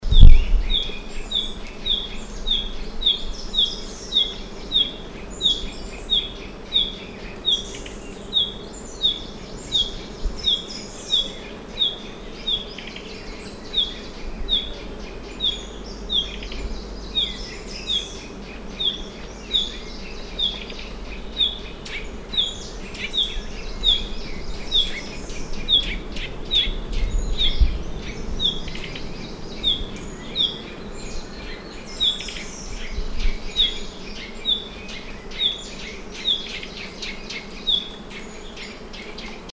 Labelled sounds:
Green-backed Flycatcher (Ficedula elisae)
- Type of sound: call
- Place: 小龙门国家森林公园 (near Beijing), Beijing Shi, China
- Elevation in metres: 1300
- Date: 2022-06-26 07:39
- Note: zoom H5 + ntg5